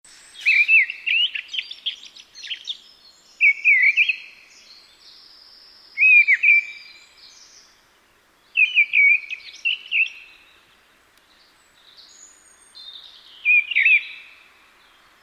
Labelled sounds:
Mistle Thrush (Turdus viscivorus)
- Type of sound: song
- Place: Angarnsjöängen, Angarn, Uppland, Sweden
- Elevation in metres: 10
- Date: 2015-04-29 00:00